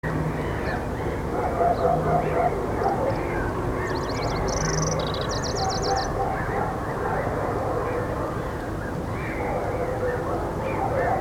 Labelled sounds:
Pallas's Grasshopper Warbler (Helopsaltes certhiola)
- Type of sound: song
- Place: Yakutsk, Gorod Yakutsk, Respublika Sakha (Yakutiya), Russian Federation
- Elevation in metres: 90
- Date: 2021-06-03 03:00